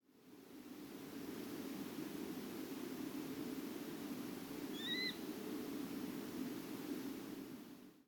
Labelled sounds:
Little Grebe (Tachybaptus ruficollis)
- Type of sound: nocturnal flight call
- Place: Dublin, Dun Laoghaire-Rathdown, County Dublin, Ireland
- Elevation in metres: 40
- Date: 2021-04-06 01:30
- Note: Single 'Whee' call